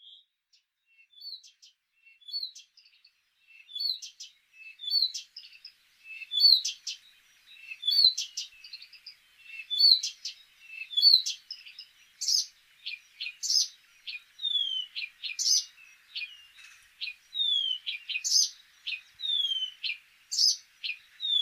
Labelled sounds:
Blyth's Reed Warbler (Acrocephalus dumetorum)
- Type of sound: song
- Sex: male
- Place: Lublin Governorate (near Lublin), Lublin, lubelskie, Poland
- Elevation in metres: 200
- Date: 2019-05-26 06:00